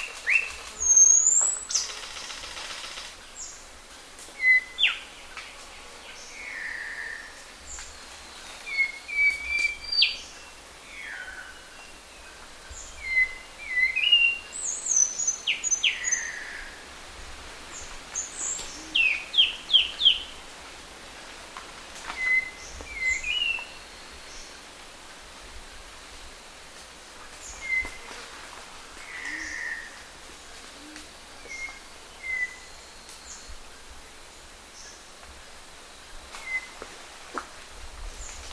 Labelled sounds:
Sulawesi Thrush (Cataponera turdoides)